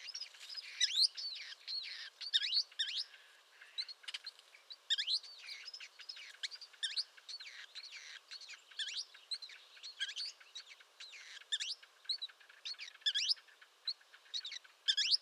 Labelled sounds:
Thick-billed Kingbird (Tyrannus crassirostris)